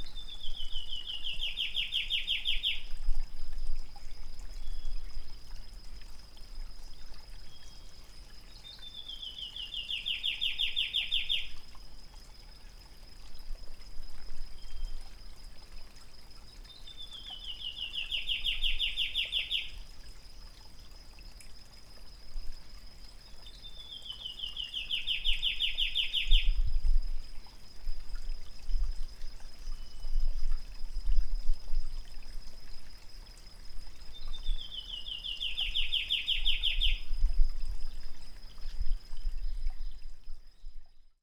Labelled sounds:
Buff-rumped Warbler (Myiothlypis fulvicauda)
- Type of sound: song